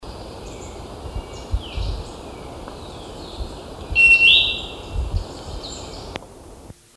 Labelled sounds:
Grey-tailed Piha (Snowornis subalaris)
- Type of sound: call
- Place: Morona-Santiago: w-slope Cord. de Cutucú, Ecuador
- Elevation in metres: 1345
- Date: 2002-08-14 07:00